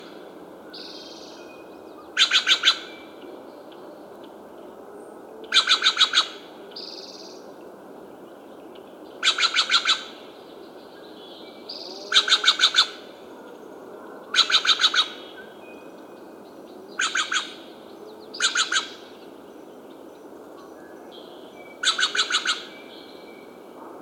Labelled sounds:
Steller's Jay (Cyanocitta stelleri)
- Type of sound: call
- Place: Olympia, Thurston County, Washington, United States
- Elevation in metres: 40
- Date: 2019-04-02 08:50
- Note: Mid-story Alder limb, working upward. 50' from beaver pond. 54°F, overcast, no wind. Recording normalized -3dB